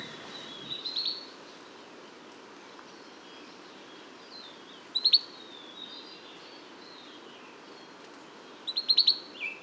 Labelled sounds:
Collared Bush Robin (Tarsiger johnstoniae)
- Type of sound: song
- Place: Guanwu, Taiwan
- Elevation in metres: 2300
- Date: 2020-06-11 07:00